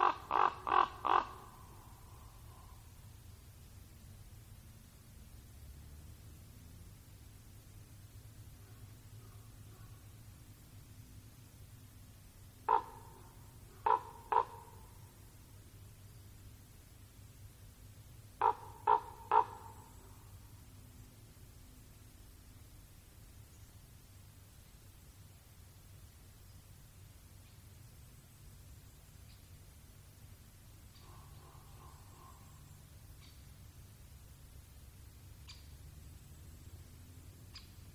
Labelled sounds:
Northern Raven (Corvus corax)
- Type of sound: call